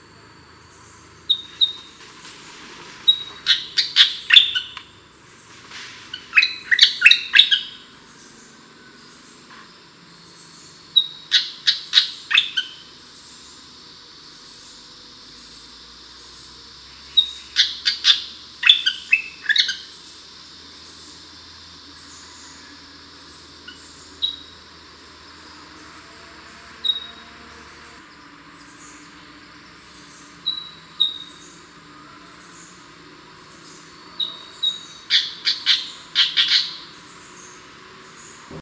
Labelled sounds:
Willie Wagtail (Rhipidura leucophrys)
- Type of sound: song
- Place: Biak Island, Papua, Indonesia
- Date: 2009-08-08